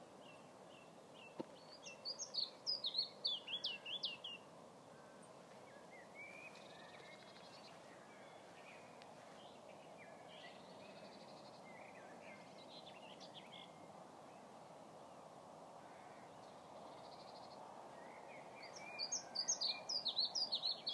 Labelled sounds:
Willow Warbler (Phylloscopus trochilus)
- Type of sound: aberrant, imitation, song, mimicry/imitation, song-switching
- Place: Great Britain (near Woodeaton), Oxfordshire, England, United Kingdom
- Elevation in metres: 70
- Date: 2021-04-22 06:16